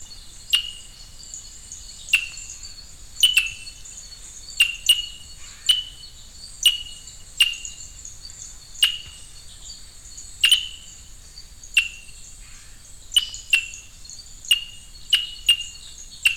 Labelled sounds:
Slaty Bristlefront (Merulaxis ater)
- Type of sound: call
- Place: Ubatuba - Folha Seca road, Sao Paulo, Brazil
- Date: 2004-07-22 17:30
- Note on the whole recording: ID certainty 100%. (Archiv. tape 321 side A track 26 seq. A)